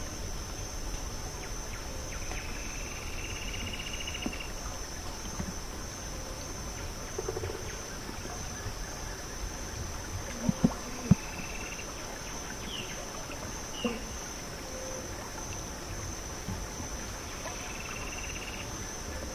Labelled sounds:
Amazonian Streaked Antwren (Myrmotherula multostriata)
- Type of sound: song